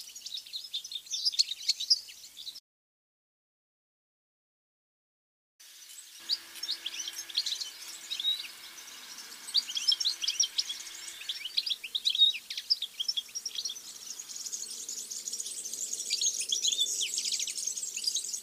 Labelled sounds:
European Goldfinch (Carduelis carduelis)